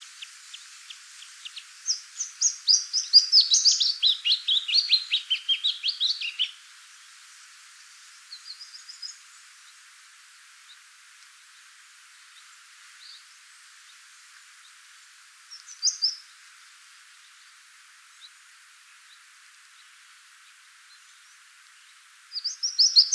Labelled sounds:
Willow Warbler (Phylloscopus trochilus)
- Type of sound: song
- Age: juvenile
- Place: Siebentischwald, Augsburg, Bavarian Swabia, Bavaria, Germany
- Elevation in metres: 500
- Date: 2011-07-21
- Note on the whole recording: in mixed forest ....perhaps male?